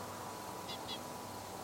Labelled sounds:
Trumpeter Finch (Bucanetes githagineus)
- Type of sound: call, flight call, nocturnal flight call
- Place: Province de Boulemane, Fès-Meknès, Morocco
- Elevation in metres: 950
- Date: 2020-05-03 01:10